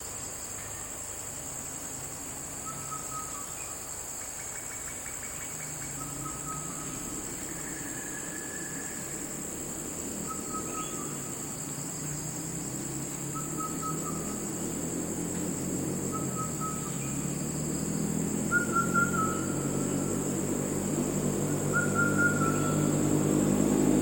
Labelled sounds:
Indian Cuckoo (Cuculus micropterus)
- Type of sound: song
- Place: Sungai Congkak, Selangor, Malaysia
- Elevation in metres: 150
- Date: 2022-05-20 18:00